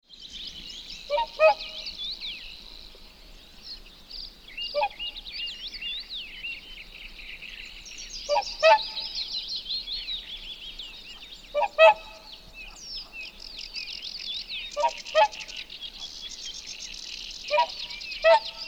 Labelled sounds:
Whooper Swan (Cygnus cygnus)
- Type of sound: alarm call
- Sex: female, male
- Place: Gmina Janowo, Nidzica County, Warmian-Masurian Voivodeship, Poland
- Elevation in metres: 140
- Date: 2019-05-31 07:00